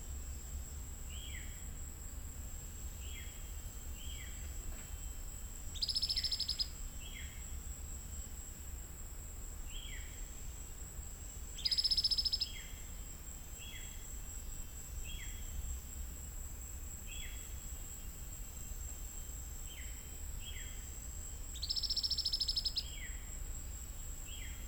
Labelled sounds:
Blue-crowned Manakin (Lepidothrix coronata)
- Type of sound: song